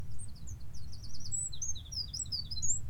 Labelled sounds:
Eurasian Wren (Troglodytes troglodytes)
- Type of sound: song
- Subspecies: troglodytes
- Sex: male
- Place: Flat Holm Helipad, Cardiff, Wales, United Kingdom
- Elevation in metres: 20
- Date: 2017-08-12 09:00